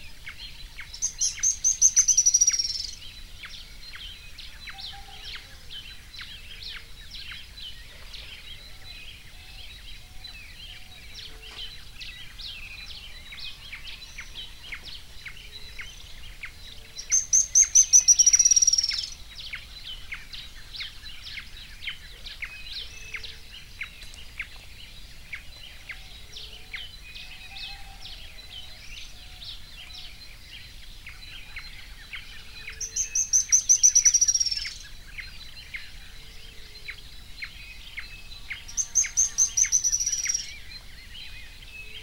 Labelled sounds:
Grey-headed Spinetail (Cranioleuca semicinerea)